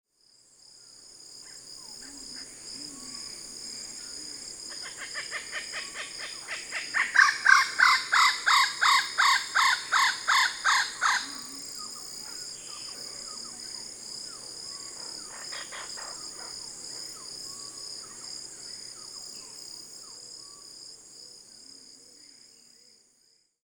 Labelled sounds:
Rufous-bellied Kookaburra (Dacelo gaudichaud)
- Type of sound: call
- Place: Waigeo, Raja Ampat Islands, West Papua, Indonesia
- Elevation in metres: 750
- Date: 2014-12-27 17:50